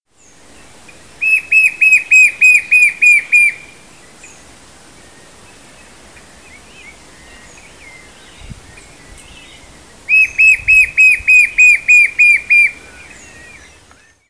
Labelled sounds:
White-shouldered Fire-eye (Pyriglena leucoptera)
- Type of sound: song
- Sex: male
- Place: Serra do Lopo, Extrema, Minas Gerais State, Brazil
- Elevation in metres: 1600
- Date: 2011-11-05 09:00
- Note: male singing in the forest